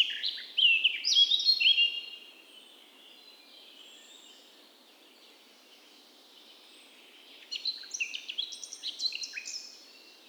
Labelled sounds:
Eurasian Blackcap (Sylvia atricapilla)